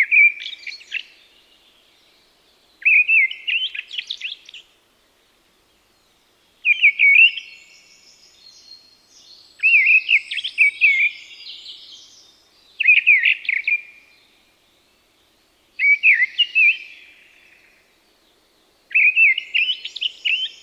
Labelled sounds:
Mistle Thrush (Turdus viscivorus)
- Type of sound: song